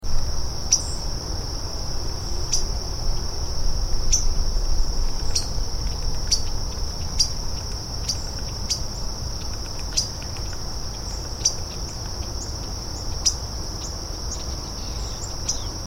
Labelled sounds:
Northern Waterthrush (Parkesia noveboracensis)
- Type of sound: call
- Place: Palmyra, NJ, United States
- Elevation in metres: 10
- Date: 2007-10-06